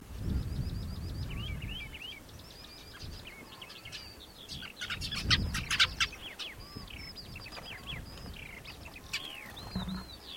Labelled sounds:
Eurasian Tree Sparrow (Passer montanus)
- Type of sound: call
- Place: Baatsagaan, Bayankhongor, Mongolia
- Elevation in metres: 1300
- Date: 2017-05-26 09:00